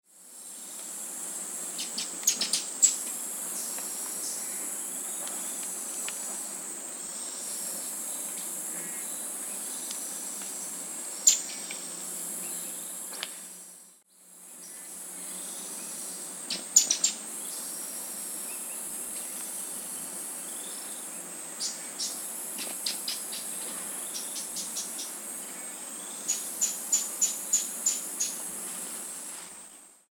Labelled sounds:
Wedge-billed Woodcreeper (Glyphorynchus spirurus)
- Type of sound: call
- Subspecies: pectoralis
- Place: Esmeraldas: Awacachi Biological Corridor, Río Tululví area, Ecuador
- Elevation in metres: 320